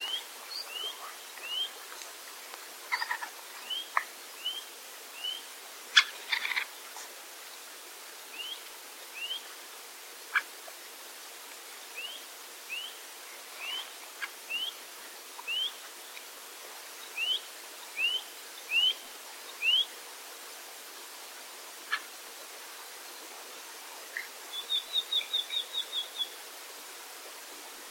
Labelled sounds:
Eurasian Three-toed Woodpecker (Picoides tridactylus)
- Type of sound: call
- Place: Qinghai; Nanqian Forest, China
- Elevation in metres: 3800
- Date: 2005-06-13